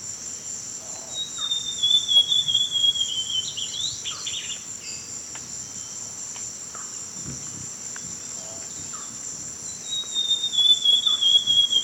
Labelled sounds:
Amazonian Grosbeak (Cyanoloxia rothschildii)
- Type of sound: song